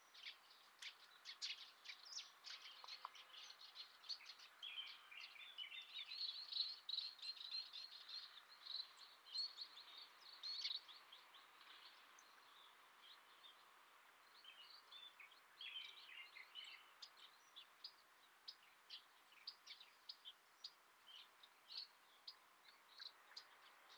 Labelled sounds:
White-rumped Munia (Lonchura striata)
- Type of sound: call